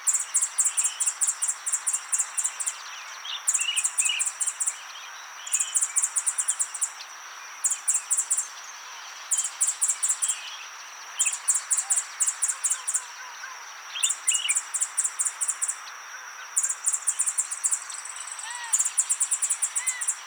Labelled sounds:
Red Fody (Foudia madagascariensis)
- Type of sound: song